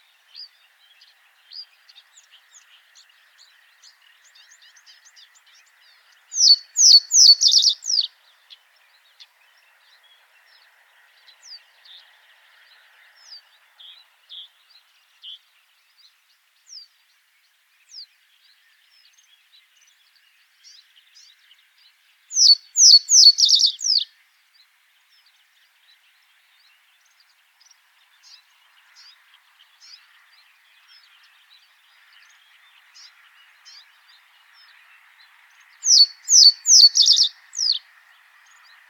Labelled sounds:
Common Reed Bunting (Emberiza schoeniclus)
- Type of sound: song